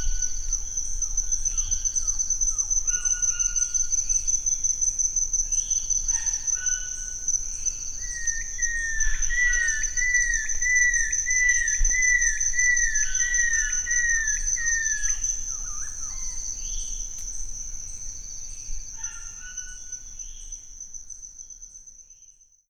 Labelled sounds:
Black-throated Antshrike (Frederickena viridis)
- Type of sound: song